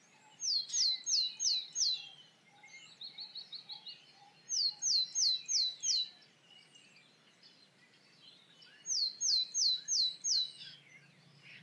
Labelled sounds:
Willow Tit (Poecile montanus)
- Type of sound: song
- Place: Oder-Spree (near Storkow), Brandenburg, Germany
- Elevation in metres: 40
- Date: 2022-04-13 05:50